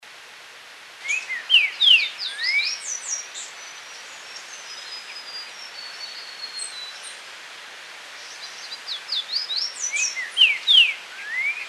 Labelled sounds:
Green-winged Saltator (Saltator similis)
- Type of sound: song
- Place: Pedra Redonda, São Francisco Xavier, São José dos Campos, São Paulo, Brazil
- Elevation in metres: 1850
- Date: 2018-12-02 06:50